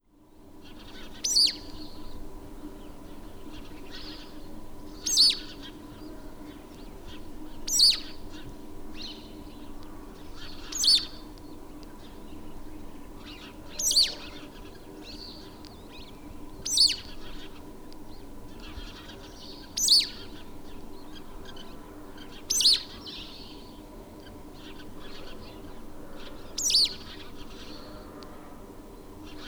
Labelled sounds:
Rock Sparrow (Petronia petronia)
- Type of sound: call
- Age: adult
- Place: Valencia de Don Juan (near San Román de los Oteros), León, Castilla y León, Spain
- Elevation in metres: 800
- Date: 2024-01-07 8:45
- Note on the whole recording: Perched bird